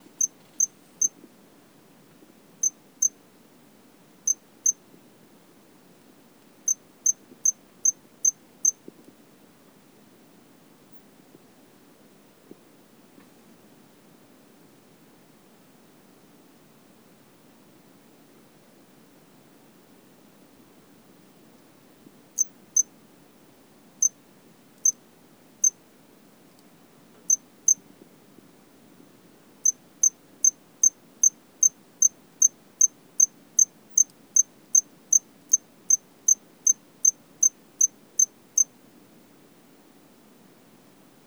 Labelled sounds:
Ectatoderus argentatus
- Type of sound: calling song
- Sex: male
- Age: adult
- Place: Nakhon Ratchasima, Khao Yai, Nam Tok Pakluai Mai (Orchid waterfall), Thailand
- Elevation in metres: 650
- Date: 1995-05-06 03:30
- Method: studio recording